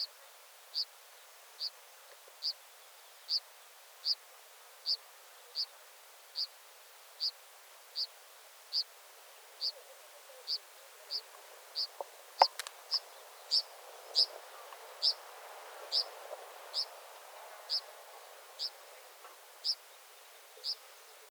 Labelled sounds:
Blyth's Pipit (Anthus godlewskii)
- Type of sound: call
- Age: juvenile
- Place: Togoot Nuur, Dornod, Mongolia
- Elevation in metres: 850
- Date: 2019-07-14 08:30